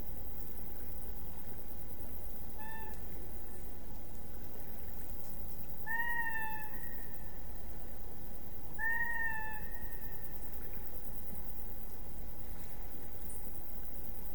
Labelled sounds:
Great Grebe (Podiceps major)
- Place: Estancilla, Valdivia, Chile
- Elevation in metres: 10
- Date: 2024-01-23 02:00